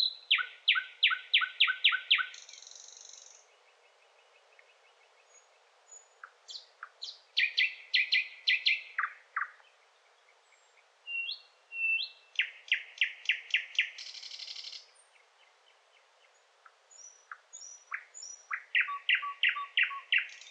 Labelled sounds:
Thrush Nightingale (Luscinia luscinia)
- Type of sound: song